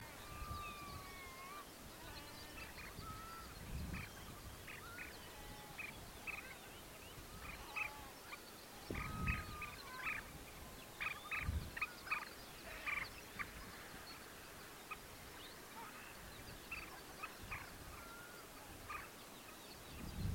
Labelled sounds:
Pallas's Sandgrouse (Syrrhaptes paradoxus)
- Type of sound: call, flight call
- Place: Baatsagaan, Bayankhongor, Mongolia
- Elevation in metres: 1300
- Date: 2017-05-26 09:00